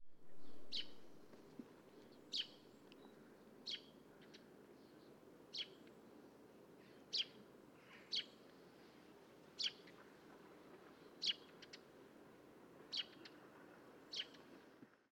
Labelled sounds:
Eurasian Tree Sparrow (Passer montanus)
- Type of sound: call, song
- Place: Landsort, Nynäshamn Municipality, Stockholms län, Sweden
- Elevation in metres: 10
- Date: 2022-03-13 12:00